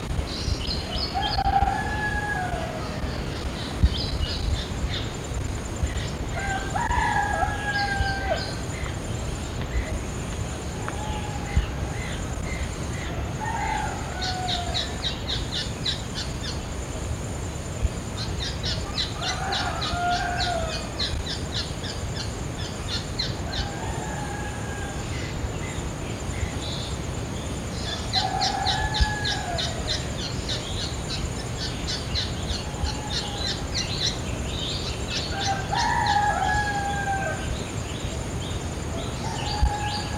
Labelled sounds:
Pohnpei Flycatcher (Myiagra pluto)
- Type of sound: call
- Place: The Village Eco-Lodge, Pohnpei, Federated States of Micronesia, Micronesia
- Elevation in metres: 30